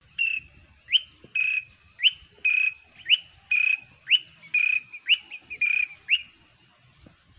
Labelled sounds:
Greater Honeyguide (Indicator indicator)
- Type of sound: song
- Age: adult
- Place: Mandegee farm, oloitoktok, Kenya
- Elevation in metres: 1500
- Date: 2020-10-25 13:59
- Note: bird seen on top of a tree in my backyard